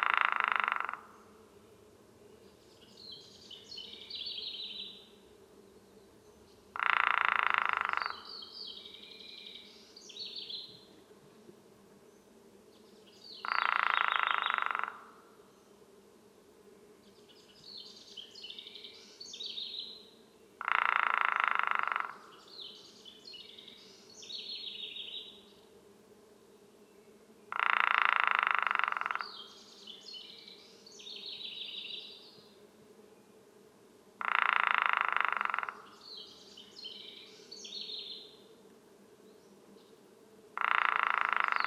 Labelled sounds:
Hairy Woodpecker (Leuconotopicus villosus)
- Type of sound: drumming